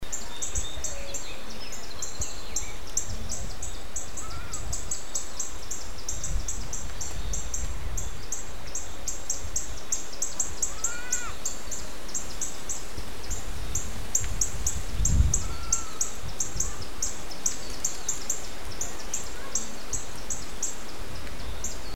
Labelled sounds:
Northern Cardinal (Cardinalis cardinalis)
- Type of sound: call
- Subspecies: igneus
- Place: Comondu, Baja Sur, Mexico
- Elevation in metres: 200
- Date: 2007-03-17 10:30